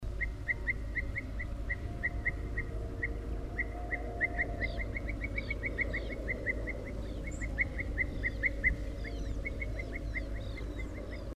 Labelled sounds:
European Bee-eater (Merops apiaster)
- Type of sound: flight call
- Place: Biebrza National Park (near Gugny), Podlaskie Voivodeship, Poland
- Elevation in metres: 110
- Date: 2014-07-30 07:30
- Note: habitat: agricultural landscape (noise of harvester in background)